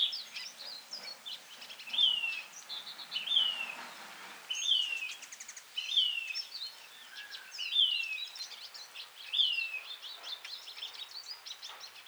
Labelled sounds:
Say's Phoebe (Sayornis saya)
- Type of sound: song